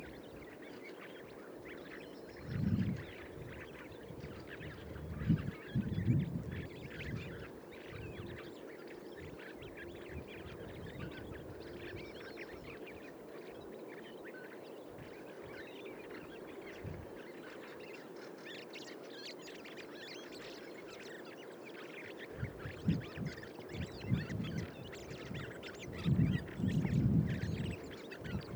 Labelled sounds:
Fieldfare (Turdus pilaris)
- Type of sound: song, subsong
- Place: Ammerland (near Rastede), Niedersachsen, Germany
- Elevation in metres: 0
- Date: 2020-02-27 08:40
- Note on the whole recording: Two Fieldfares sitting in a barren tree above me, singing a winter-song. No other birds in this tree. So all foreground sounds are from Fieldfare. They belonged to a resting/feeding flock in fen greenland. Recorded with custom parabola. Lowcut filtered at 300 Hz due to wind noise